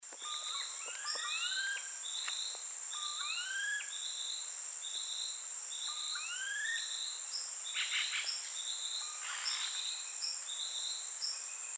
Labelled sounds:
Black-faced Cotinga (Conioptilon mcilhennyi)
- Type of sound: call
- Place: Portillo, S of Iberia, Madre de Dios, Peru
- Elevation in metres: 300
- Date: 2011-11-16 09:30
- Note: Response to whistled imitation and playback from two birds (probably same two as in XC91449). Birds flying about in canopy over Guadua bamboo >20m up. 'Tong' call given while flying, or shortly upon landing